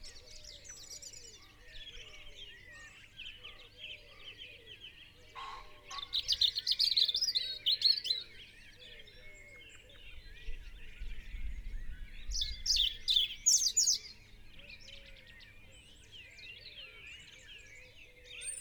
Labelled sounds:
European Robin (Erithacus rubecula)
- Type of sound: song